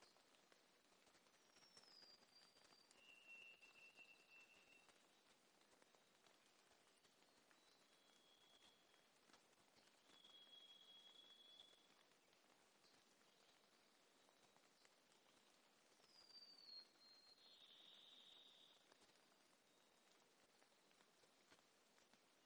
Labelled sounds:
Varied Thrush (Ixoreus naevius)
- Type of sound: song